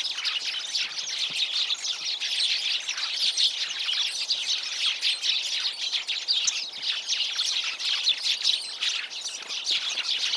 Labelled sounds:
Eurasian Tree Sparrow (Passer montanus)
- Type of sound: call